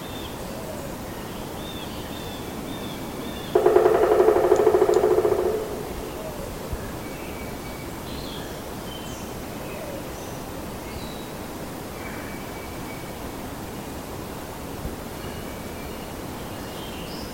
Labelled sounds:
Pileated Woodpecker (Dryocopus pileatus)
- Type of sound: drumming